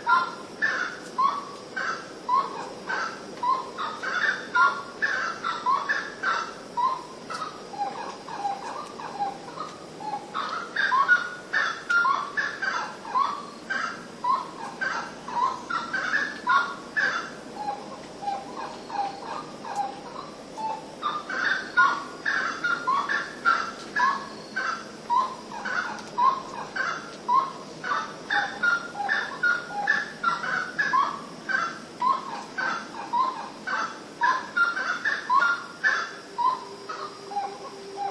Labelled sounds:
Grey-cowled Wood Rail (Aramides cajaneus)
- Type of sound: song